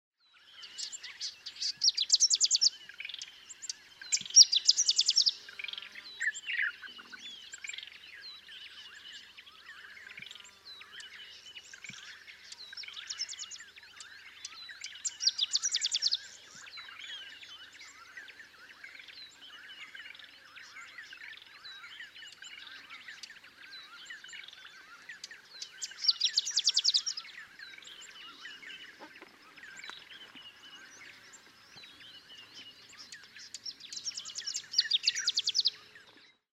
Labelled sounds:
Variable Sunbird (Cinnyris venustus)